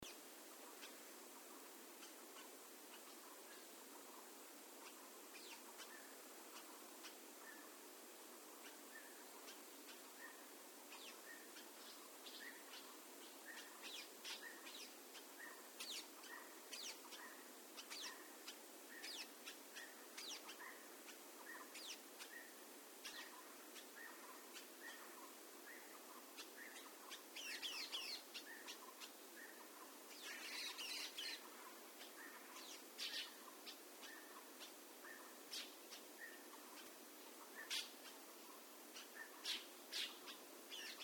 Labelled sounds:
Sultan Tit (Melanochlora sultanea)
- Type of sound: call
- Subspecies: flavocristata
- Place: Genting Highlands, Bentong, Selangor, Malaysia
- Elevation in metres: 1700
- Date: 2014-11-30 08:23
- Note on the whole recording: Small group of about 4 birds foraging in low vegetation